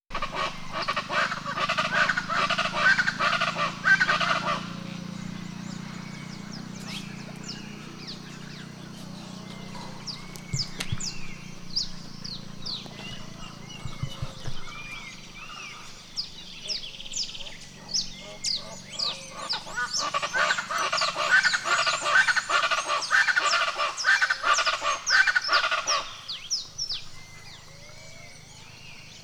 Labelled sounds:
Speckled Chachalaca (Ortalis guttata)
- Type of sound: song
- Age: adult
- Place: Finca San Jorge, Morelia/Caquetá, Colombia
- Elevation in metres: 240
- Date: 2023-08-27 06:00